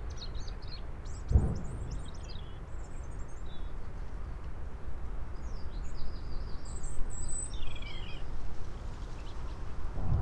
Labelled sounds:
European Robin (Erithacus rubecula)
- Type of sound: song